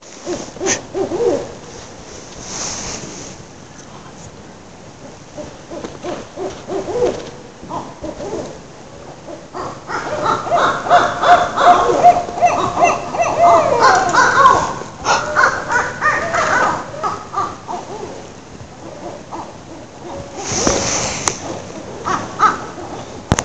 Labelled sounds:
Barred Owl (Strix varia)
- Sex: female, male
- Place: West Boylston, Worcester County, Massachusetts, United States
- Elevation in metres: 120
- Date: 2014-03-01 22:00